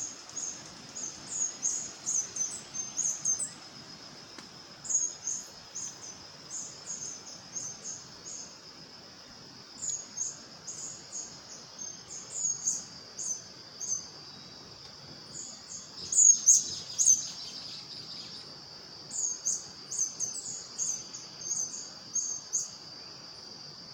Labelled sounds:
Rufous-tailed Hummingbird (Amazilia tzacatl)
- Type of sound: dawn song